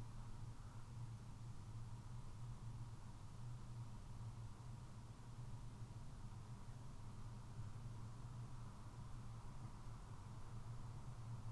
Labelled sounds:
Tawny Owl (Strix aluco)
- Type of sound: call